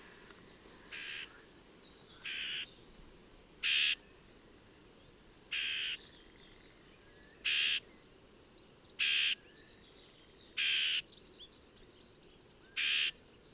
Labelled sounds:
Common Whitethroat (Curruca communis)
- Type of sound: call
- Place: Wageningen, Wageningen, Gelderland, Netherlands
- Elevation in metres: 10
- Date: 2017-06-04 06:00
- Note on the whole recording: Probably near the nest in shrubs. Anxious?